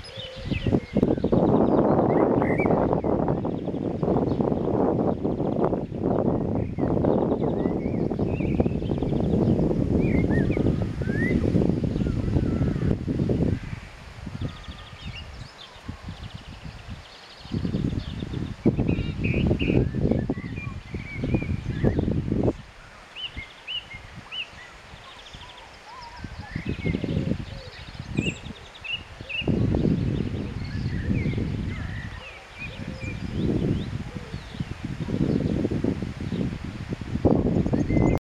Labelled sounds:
Common Blackbird (Turdus merula)
- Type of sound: song